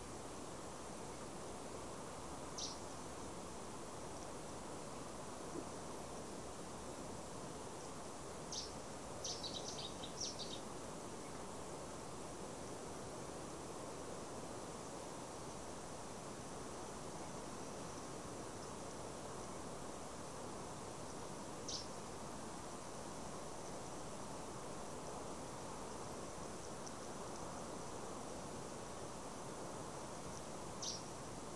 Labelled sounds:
Cetti's Warbler (Cettia cetti)
- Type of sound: song